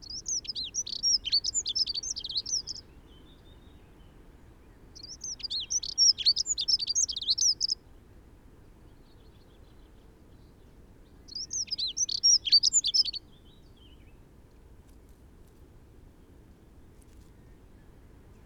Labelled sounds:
Dunnock (Prunella modularis)
- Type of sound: song